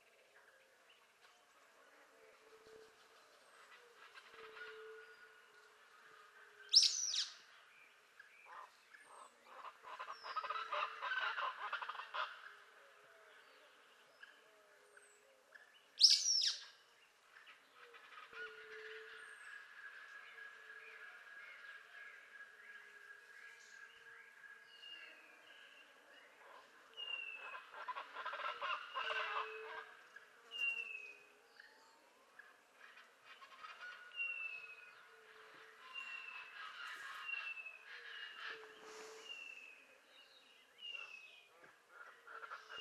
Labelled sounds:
Sulphur-bellied Flycatcher (Myiodynastes luteiventris)
- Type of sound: call